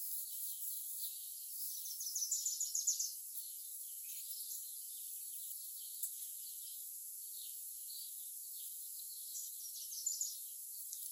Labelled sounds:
Wilson's Warbler (Cardellina pusilla)
- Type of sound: song
- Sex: male
- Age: adult
- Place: Reno, Washoe County, Nevada, United States
- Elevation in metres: 1400
- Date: 2021-05-22 10:00
- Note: interval between phrases shortened, conveniently removing some loud background noises